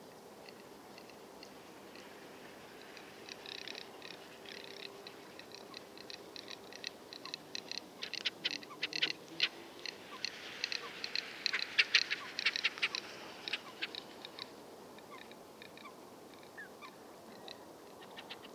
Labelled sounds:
Garganey (Spatula querquedula)
- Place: Sainte-Gemmes-sur-Loire, Maine-et-Loire, Pays de la Loire, France
- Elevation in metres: 20
- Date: 2021-03-21 05:30